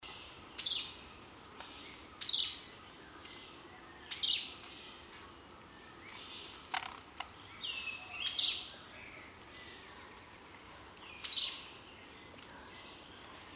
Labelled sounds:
Black-capped Foliage-gleaner (Philydor atricapillus)
- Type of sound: call
- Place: Serra da Cantareira, Guarulhos, Sao Paulo state, Brazil
- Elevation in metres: 950
- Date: 2000-10-21 09:10
- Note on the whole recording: montane forest - natural calls of bird carrying nest material